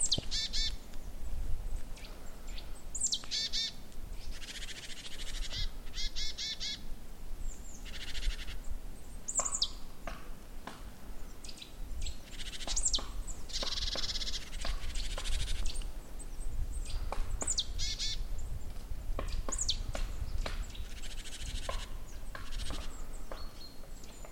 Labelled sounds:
Great Tit (Parus major)
- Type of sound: alarm call
- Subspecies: major
- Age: adult
- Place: Drégelypalánk, Rétság District, Nógrád County, Hungary
- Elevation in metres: 400
- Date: 2019-01-20 09:49
- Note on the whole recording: No modification. While approaching a Black Woodpecker tapping a tree, a Great Tit started alarming at me. Mature deciduous woodland, mainly beech trees